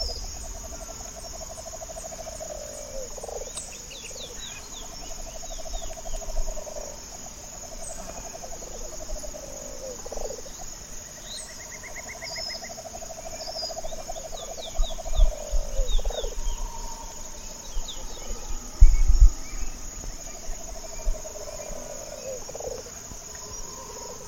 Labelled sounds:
Lesser Nighthawk (Chordeiles acutipennis)
- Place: Bonfim, Bonfim, Roraima, Brazil
- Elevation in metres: 90
- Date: 2017-07-31 05:50